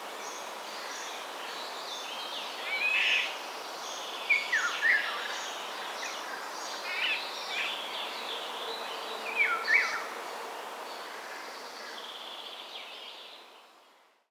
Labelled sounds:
Eurasian Golden Oriole (Oriolus oriolus)